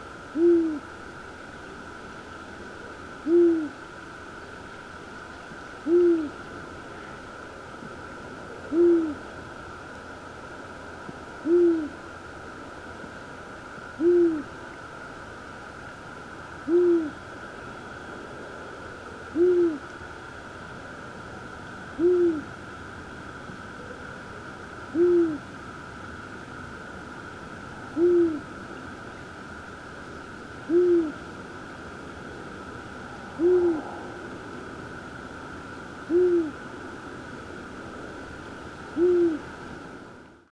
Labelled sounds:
Long-eared Owl (Asio otus)
- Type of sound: song